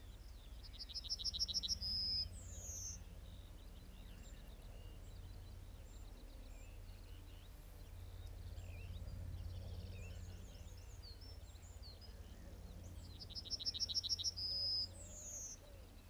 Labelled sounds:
Yellowhammer (Emberiza citrinella)
- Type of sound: song
- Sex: male
- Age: adult
- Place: Newburgh, Aberdeenshire, Scotland, United Kingdom
- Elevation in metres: 10
- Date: 2023-06-28 07:30
- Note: Song phrases from bird in bushes in dunes